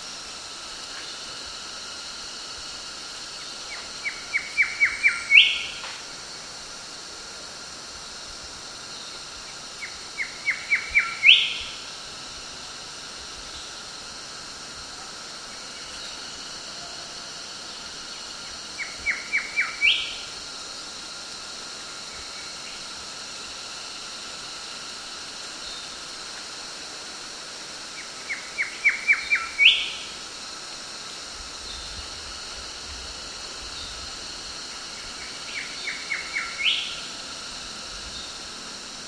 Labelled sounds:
Sulphur-vented Whistler (Pachycephala sulfuriventer)
- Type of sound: song